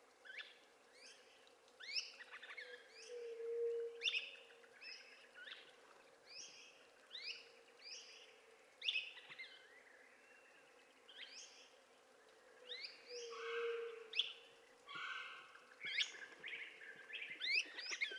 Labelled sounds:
Nutting's Flycatcher (Myiarchus nuttingi)
- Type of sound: dawn song